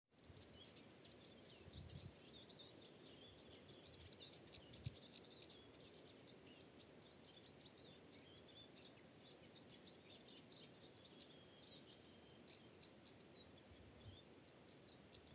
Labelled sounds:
Eurasian Siskin (Spinus spinus)
- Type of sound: song
- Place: Casali del Manco, Province of Cosenza, Calabria, Italy
- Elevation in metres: 1400
- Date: 2024-03-16 15:19